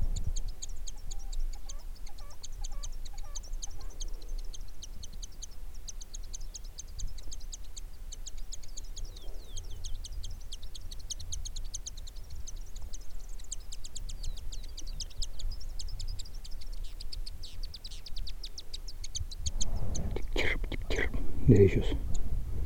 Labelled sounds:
Buff-winged Cinclodes (Cinclodes fuscus)
- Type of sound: song